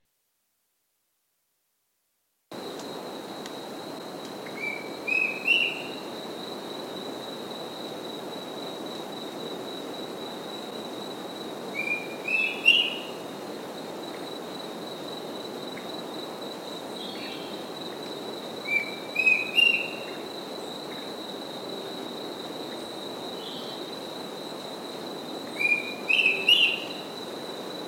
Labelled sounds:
Cundinamarca Antpitta (Grallaria kaestneri)
- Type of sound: song
- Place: Río Gazaunta cuenca alta, Miralindo, Medina, Cundinamarca, Colombia
- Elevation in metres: 1200
- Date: 1997-11-01